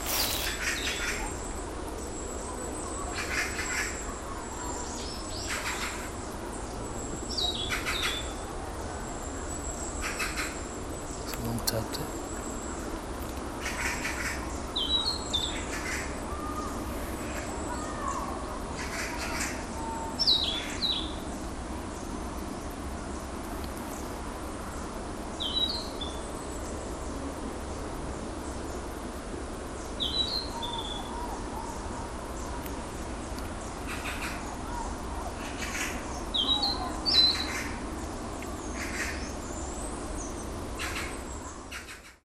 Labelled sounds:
Narcissus Flycatcher (Ficedula narcissina)
- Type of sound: song
- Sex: male
- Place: Busan, Busan, South Korea
- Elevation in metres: 60
- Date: 2014-04-20 13:00